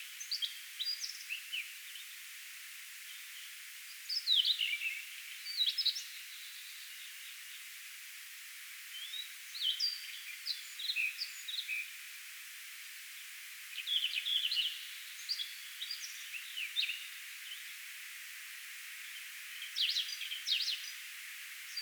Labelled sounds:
Siberian Rubythroat (Calliope calliope)
- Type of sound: song